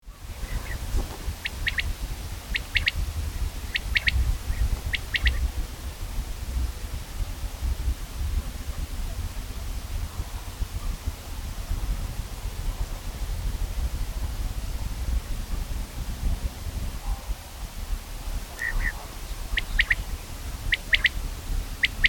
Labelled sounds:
Common Quail (Coturnix coturnix)
- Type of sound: call, song
- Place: Zlatinata, Strelcha, Pazardzhik Province, Bulgaria
- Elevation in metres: 480
- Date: 2015-07-11 20:57